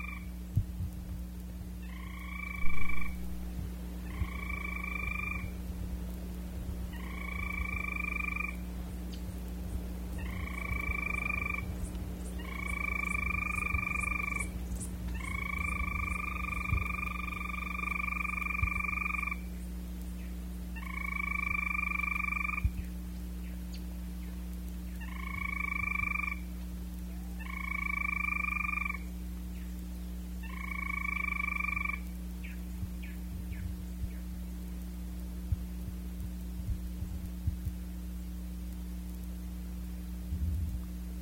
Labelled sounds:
Pale-bellied Tapaculo (Scytalopus griseicollis)
- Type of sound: Song